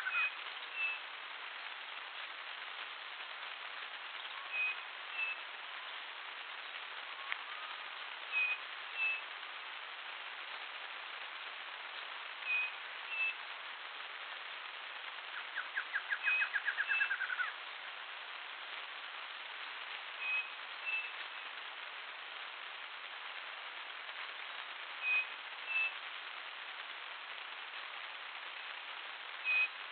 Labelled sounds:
Striped Cuckoo (Tapera naevia)
- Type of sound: song